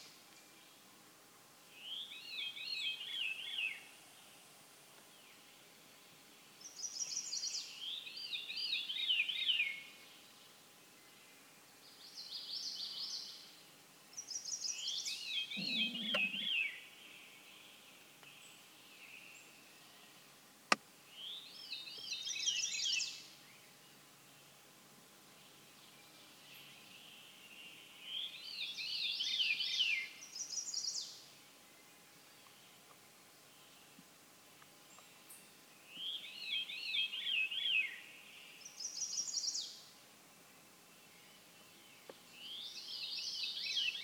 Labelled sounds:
Veery (Catharus fuscescens)
- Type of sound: alarm call